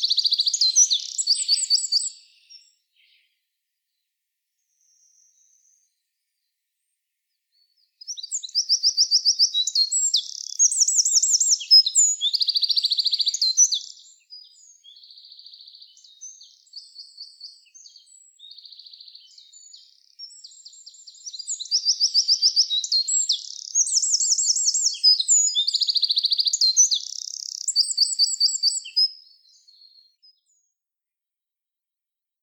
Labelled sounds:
Eurasian Wren (Troglodytes troglodytes)
- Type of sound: song